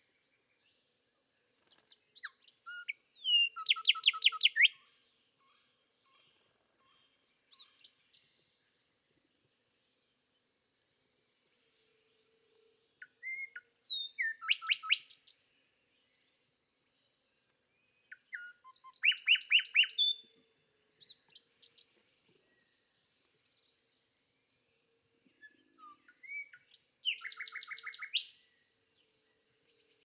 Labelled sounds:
Sinaloa Wren (Thryophilus sinaloa)
- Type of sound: song